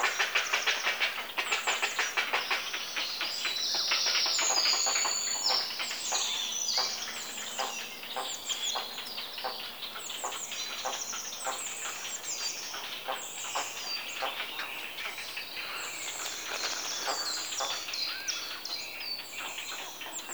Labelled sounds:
Grey Heron (Ardea cinerea)